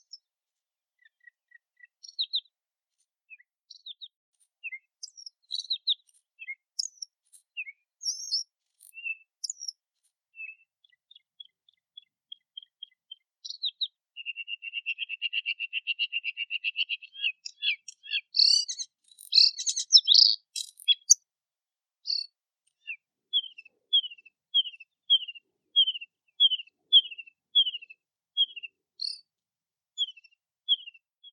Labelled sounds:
Bluethroat (Luscinia svecica)
- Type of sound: song